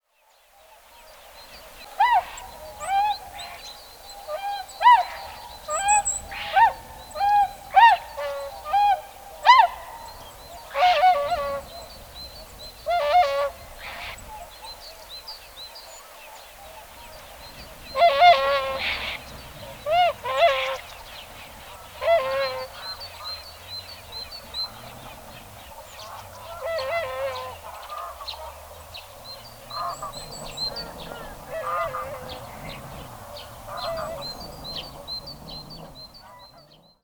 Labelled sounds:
Tundra Swan (Cygnus columbianus)
- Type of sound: flight call
- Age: adult
- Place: Løgstrup, Viborg Municipality, Central Denmark Region, Denmark
- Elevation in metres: 0
- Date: 2023-02-19 08:30
- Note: Three birds flying over the observation site. Low frequency reduction through EQ to mitigate somewhat dominant wind noise